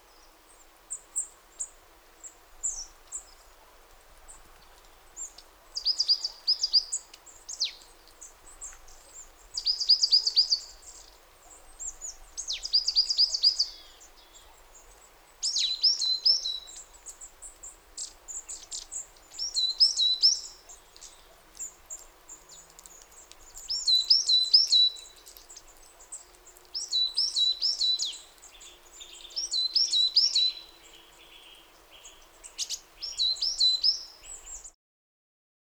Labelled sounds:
Coal Tit (Periparus ater)
- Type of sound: song